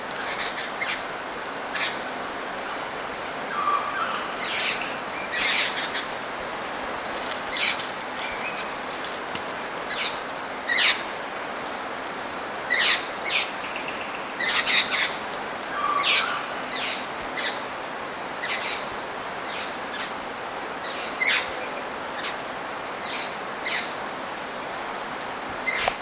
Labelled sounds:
Orange-billed Babbler (Argya rufescens)
- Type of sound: call
- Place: Sinharaja Forest Reserve, Sri Lanka
- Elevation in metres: 650
- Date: 2014-12-17 07:30